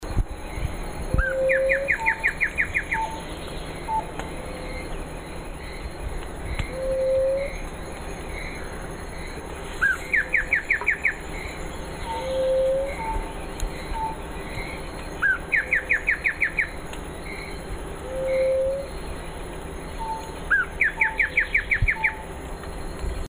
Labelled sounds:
Blackish Antbird (Cercomacroides nigrescens)
- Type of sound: song
- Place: Parauapebas, Para, Brazil
- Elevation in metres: 280
- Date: 2012-02-06 08:30